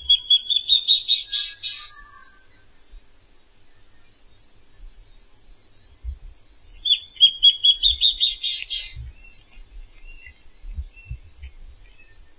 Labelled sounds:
Guianan Warbling Antbird (Hypocnemis cantator)